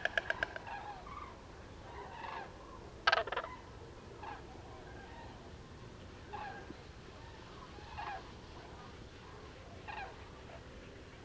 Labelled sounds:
White Stork (Ciconia ciconia)
- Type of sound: bill clapping